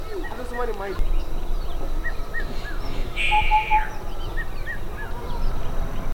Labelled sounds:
Red-chested Cuckoo (Cuculus solitarius)
- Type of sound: song
- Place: College of African Wildlife Management, Tanzania
- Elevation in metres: 1400
- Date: 2014-09-07 07:00